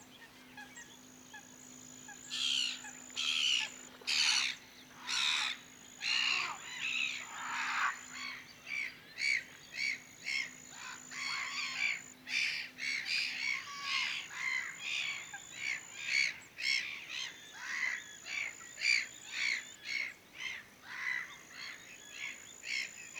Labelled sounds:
Black-headed Gull (Chroicocephalus ridibundus)
- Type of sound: flight call
- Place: Marjal dels Moros (Sagunt), Valencia, Comunidad Valenciana, Spain
- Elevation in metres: 0
- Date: 2020-06-23 08:29